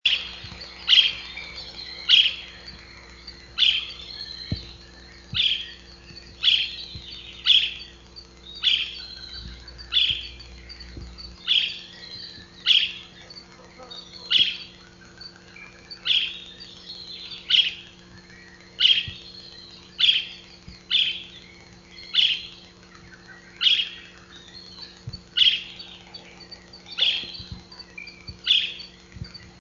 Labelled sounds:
Boat-billed Flycatcher (Megarynchus pitangua)
- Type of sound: call
- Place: Barbalha, Chapado do Araripe, south of Ceará State., Brazil
- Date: 2004-11-02